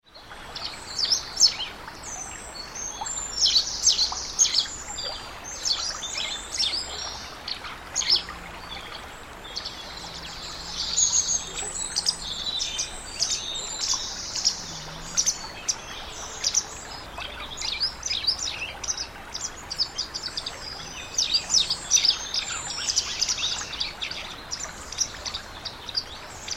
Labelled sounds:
White Wagtail (Motacilla alba)
- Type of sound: call, song
- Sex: male
- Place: Sisalde, Ames, A Coruña, Galicia, Spain
- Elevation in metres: 30
- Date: 2021-12-31 12:30
- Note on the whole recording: A male perched on a log in the river Sar bank